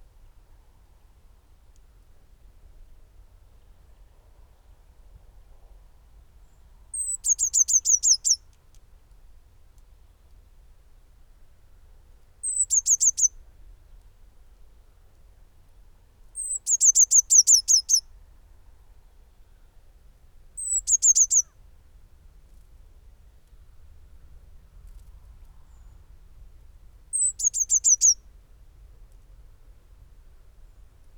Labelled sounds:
Eurasian Blue Tit (Cyanistes caeruleus)
- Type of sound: call